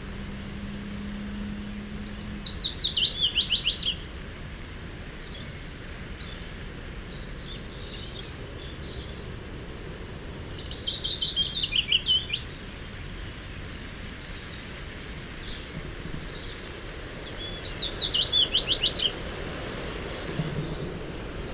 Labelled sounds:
Willow Warbler (Phylloscopus trochilus)
- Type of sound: song